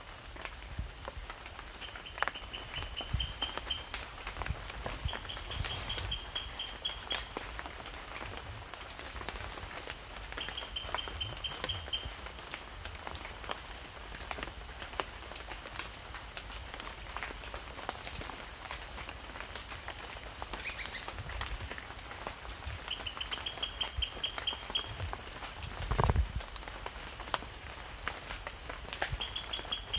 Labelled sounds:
White-throated Spadebill (Platyrinchus mystaceus)
- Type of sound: call